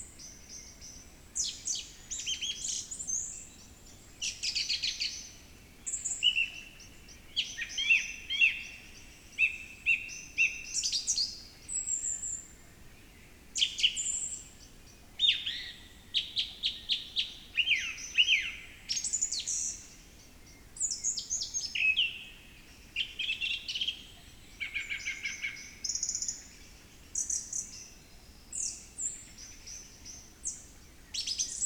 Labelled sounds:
Song Thrush (Turdus philomelos)
- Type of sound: song